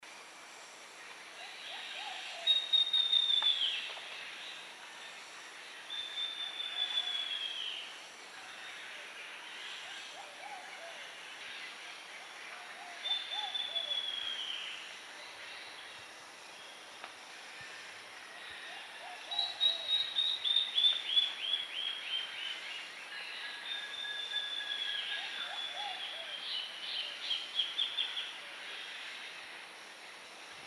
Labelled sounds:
Southern Chestnut-tailed Antbird (Sciaphylax hemimelaena)
- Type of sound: song
- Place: Rio Chandless, Parque Estadual Chandless, Manoel Urbano, Acre, Brazil
- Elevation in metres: 200
- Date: 2008-02-17 11:41
- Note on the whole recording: DCB 603-9b